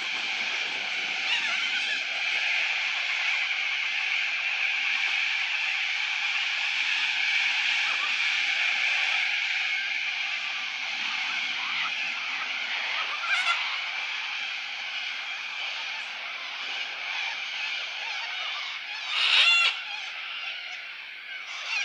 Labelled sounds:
Little Corella (Cacatua sanguinea)